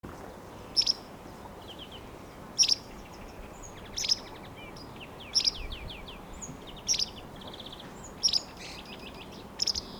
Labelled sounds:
White Wagtail (Motacilla alba)
- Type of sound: call
- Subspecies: alba
- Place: Viktoriya, gorod Cheboksary, Chuvashia, Russian Federation
- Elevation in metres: 120
- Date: 2018-06-02 16:00